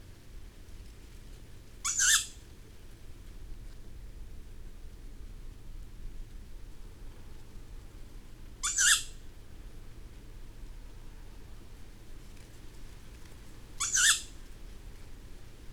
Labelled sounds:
Tawny Owl (Strix aluco)
- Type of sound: call
- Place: Ryedale District (near Helperthorpe), North Yorkshire, England, United Kingdom
- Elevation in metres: 80
- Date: 2012-07-27 22:38